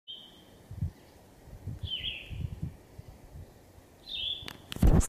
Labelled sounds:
Yellow-throated Vireo (Vireo flavifrons)
- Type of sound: song
- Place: Ritchot, Division No. 2, Manitoba, Canada
- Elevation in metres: 240
- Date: 2017-05-23 12:00